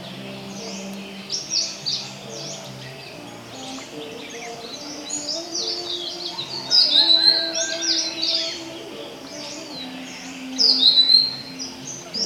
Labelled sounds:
Hartert's Leaf Warbler (Phylloscopus goodsoni)